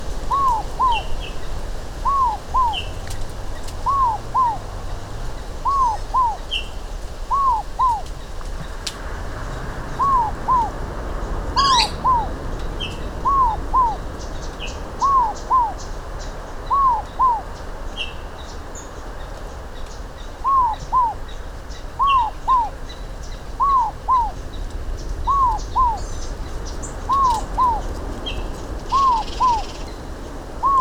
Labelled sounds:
Inca Dove (Columbina inca)
- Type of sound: ocean sound in BG, song
- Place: Isla del Rey, Nayarit, San Blas, Nayarit, Mexico
- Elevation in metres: 10
- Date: 2019-02-01 13:00
- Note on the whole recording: wildtronics mono amplified tascam Dr05 Normalized in Audacity